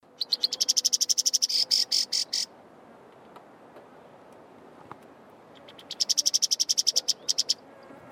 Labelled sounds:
Drakensberg Prinia (Prinia hypoxantha)
- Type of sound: call
- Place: Barkly East, Drakensberg District, Eastern Cape, South Africa
- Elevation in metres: 2200
- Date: 2016-10-23 17:30